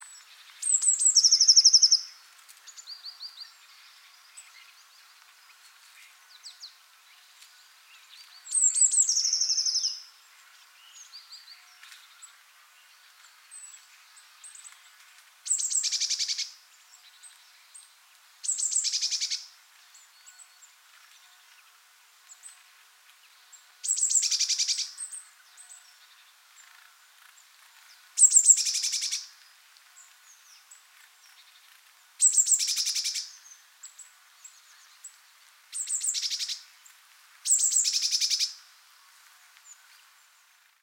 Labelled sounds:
Eurasian Blue Tit (Cyanistes caeruleus)
- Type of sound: call, song
- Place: Groß-Gerau (near Stockstadt am Rhein), Darmstadt, Hessen, Germany
- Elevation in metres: 90
- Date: 2018-01-13 10:30